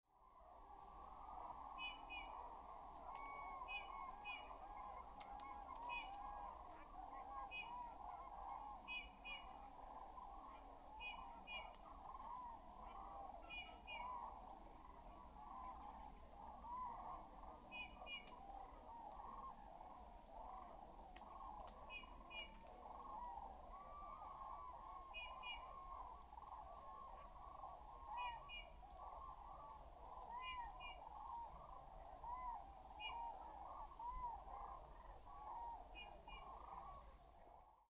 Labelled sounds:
Eurasian Bullfinch (Pyrrhula pyrrhula)
- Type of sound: call
- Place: Akcja Siemianowka Bird Ringing Station (near Siemianowka), Podlaskie Voivodeship, Poland
- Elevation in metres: 150
- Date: 2020-10-11 05:30